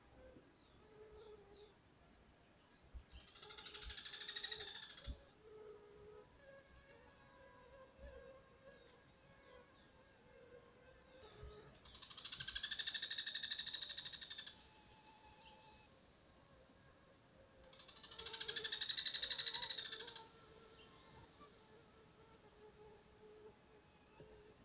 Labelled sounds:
Buff-browed Foliage-gleaner (Syndactyla rufosuperciliata)
- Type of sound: song
- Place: Colón, Departamento Colón, Entre Ríos, Argentina
- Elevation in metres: 10
- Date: 2019-09-28 16:30